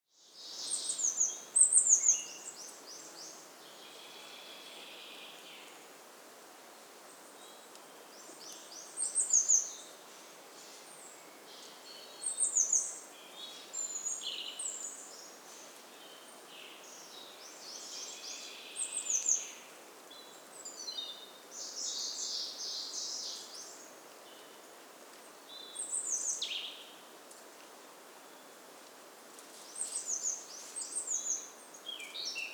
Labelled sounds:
Eurasian Blue Tit (Cyanistes caeruleus)
- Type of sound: call
- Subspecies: raddei
- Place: Makarud, Mazandaran Province, Iran
- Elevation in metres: 1400
- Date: 2022-04-19 15:45